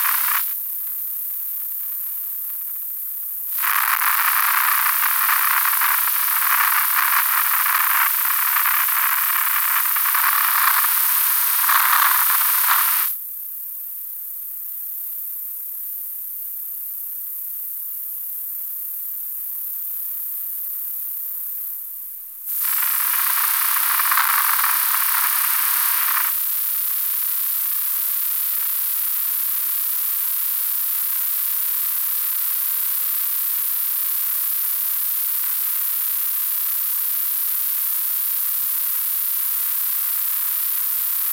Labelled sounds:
Deracantha onos
- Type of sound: calling song